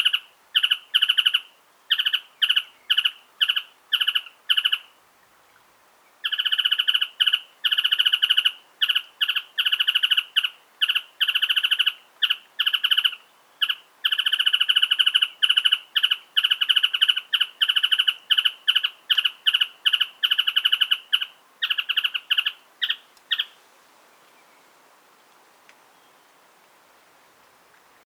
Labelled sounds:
Chusquea Tapaculo (Scytalopus parkeri)
- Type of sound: song